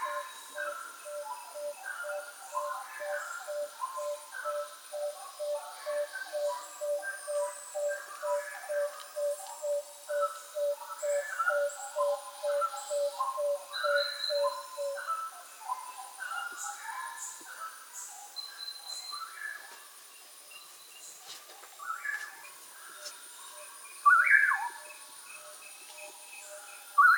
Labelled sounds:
Tawny-bellied Screech Owl (Megascops watsonii)
- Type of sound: song